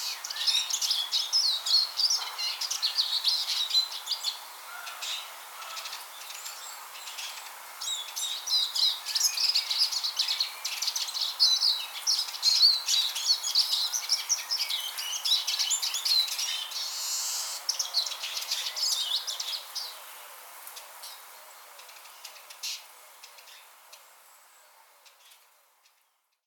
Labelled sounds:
Eurasian Siskin (Spinus spinus)